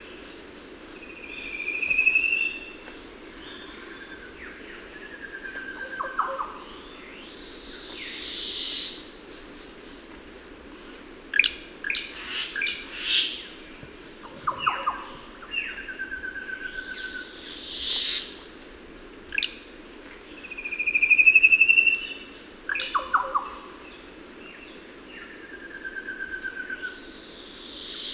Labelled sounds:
Shining Flycatcher (Myiagra alecto)
- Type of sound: call
- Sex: male
- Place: Daintree, Queensland, Australia
- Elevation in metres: 20
- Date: 2009-09-04 15:30
- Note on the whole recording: 2 males aggression chasing in mangroves